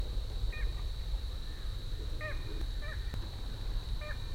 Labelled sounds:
Little Crake (Zapornia parva)
- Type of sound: call
- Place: Landkreis Vorpommern-Greifswald (near Bugewitz), Mecklenburg-Vorpommern, Germany
- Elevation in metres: 0
- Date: 2020-07-13 23:00